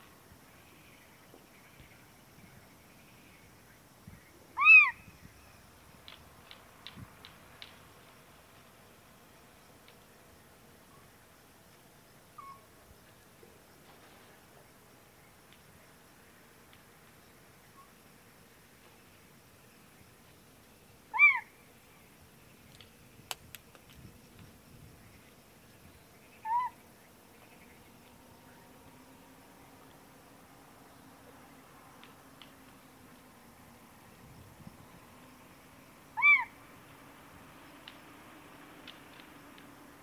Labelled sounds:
Cyprus Scops Owl (Otus cyprius)